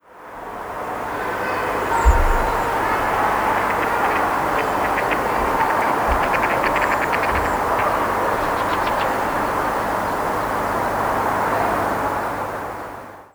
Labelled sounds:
Mallard (Anas platyrhynchos)
- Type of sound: nocturnal flight call
- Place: Tartu, Tartu City, Tartu maakond, Estonia
- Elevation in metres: 70
- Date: 2019-10-28 20:30